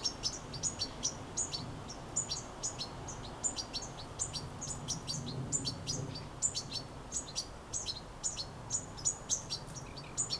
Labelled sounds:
European Goldfinch (Carduelis carduelis)